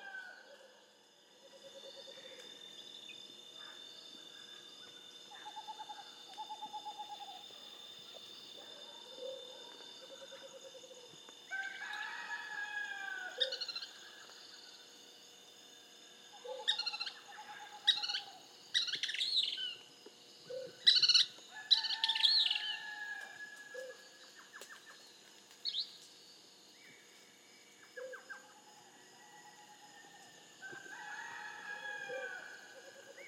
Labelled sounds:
Western Screech Owl (Megascops kennicottii)
- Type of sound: song